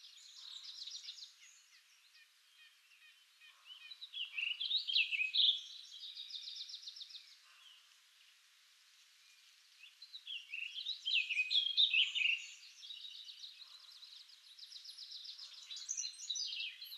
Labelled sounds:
Warbling Vireo (Vireo gilvus)
- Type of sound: song